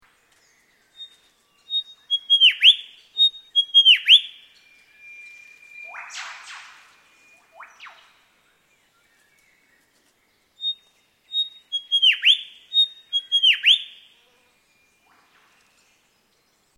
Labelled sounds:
Pilotbird (Pycnoptilus floccosus)
- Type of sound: call
- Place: Mt. Coricudgy near Rylstone, NSW, Australia
- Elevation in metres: 1148
- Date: 2001-12-17 10:34
- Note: typical calls (guinea-a-week)